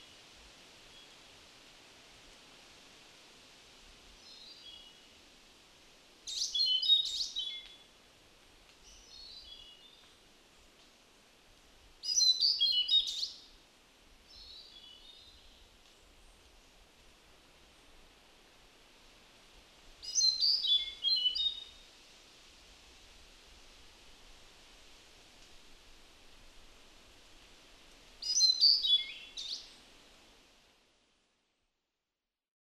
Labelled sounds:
Black-headed Nightingale-Thrush (Catharus mexicanus)
- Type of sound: song